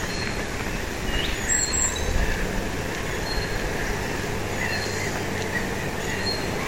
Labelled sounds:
Thrush Nightingale (Luscinia luscinia)
- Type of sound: alarm call, call
- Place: Östersund, Östersund Municipality, Jämtlands län, Sweden
- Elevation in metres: 340
- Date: 2021-07-11 10:15